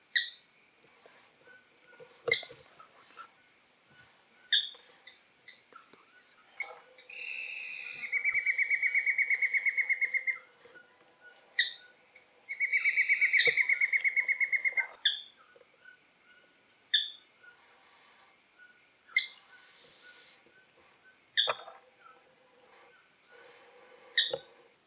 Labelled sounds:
Helmeted Pygmy Tyrant (Lophotriccus galeatus)
- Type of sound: song
- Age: adult
- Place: Sinop, Cascalheiras - Mato Grosso, Brazil
- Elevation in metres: 340
- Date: 2022-09-18 9:01
- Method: in the hand